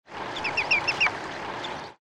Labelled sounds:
Common Greenshank (Tringa nebularia)
- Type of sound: call
- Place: Walvisbay area, Namibia
- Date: 2016-11-08 16:00